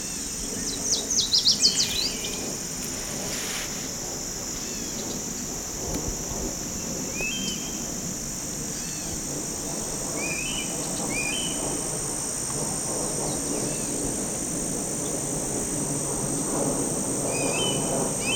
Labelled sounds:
Red-tailed Hawk (Buteo jamaicensis)
- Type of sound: begging call, squeal
- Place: Great SWamp NWR, Morris County, New Jersey, United States
- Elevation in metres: 70
- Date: 2020-07-31 08:00